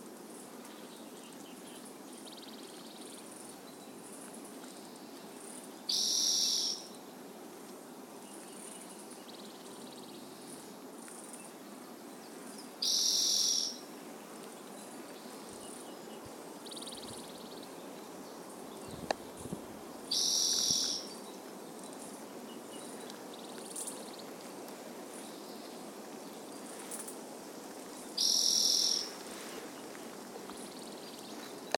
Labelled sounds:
Spotted Towhee (Pipilo maculatus)
- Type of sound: song